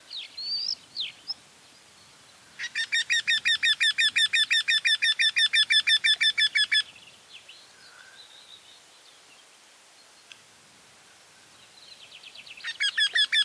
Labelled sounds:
Eurasian Wryneck (Jynx torquilla)
- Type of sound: song
- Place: Kalmthout, Antwerpen, Vlaanderen, Belgium
- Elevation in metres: 20
- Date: 2020-04-25 00:00